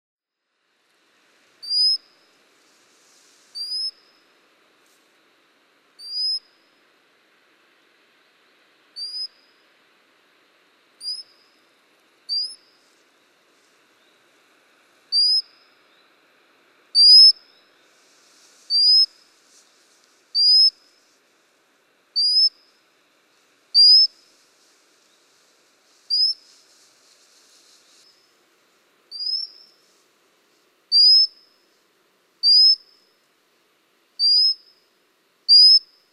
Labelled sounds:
White-capped Redstart (Phoenicurus leucocephalus)
- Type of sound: call
- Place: Chopta, Kedarnath NP, Uttarakhand, India
- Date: 2019-04-18 07:30